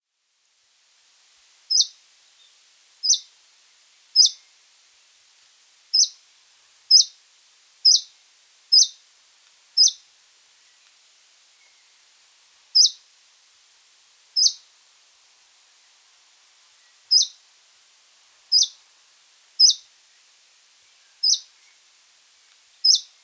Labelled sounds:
Canary Islands Chiffchaff (Phylloscopus canariensis)
- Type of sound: call
- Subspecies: canariensis
- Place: Isla de la Gomera (near San Sebastián de La Gomera), Santa Cruz de Tenerife, Canarias, Spain
- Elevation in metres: 1200
- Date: 2015-02-26 17:00